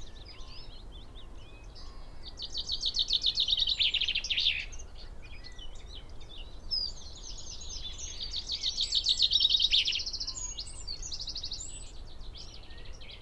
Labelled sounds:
Common Chaffinch (Fringilla coelebs)
- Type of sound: song